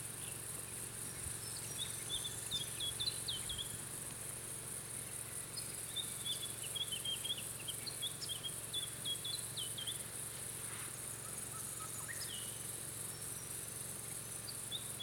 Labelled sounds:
Flame Robin (Petroica phoenicea)
- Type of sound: song
- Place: Bus shelter, Andrew Street (near Strahan), West Coast Council, Tasmania, Australia
- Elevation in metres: 0
- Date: 2024-01-06 09:00
- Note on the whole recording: A single brown bird singing from trees beside the golf course